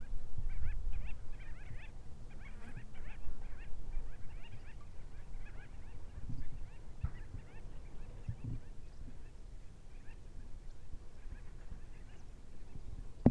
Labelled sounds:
Gull-billed Tern (Gelochelidon nilotica)
- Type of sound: call
- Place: Ponta da Erva, Portugal
- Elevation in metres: 0
- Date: 2022-06-23 11:33